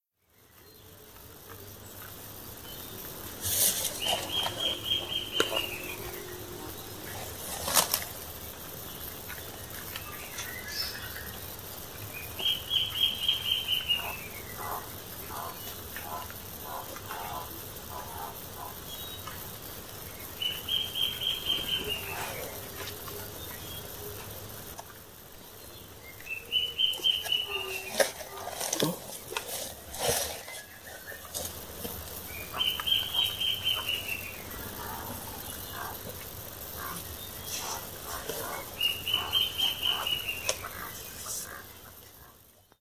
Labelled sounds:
Parker's Antbird (Cercomacroides parkeri)
- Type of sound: song
- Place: Reserva natural Pirineos Apia, Colombia
- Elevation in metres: 1800
- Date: 2018-05-18 10:04